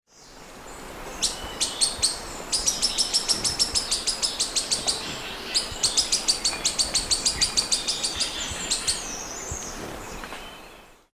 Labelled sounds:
Flavescent Flycatcher (Myiophobus flavicans)
- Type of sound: call
- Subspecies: flavicans
- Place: Napo: 'Cabañas San Isidro', 1-2 km SW Cosanga, Ecuador
- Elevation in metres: 2050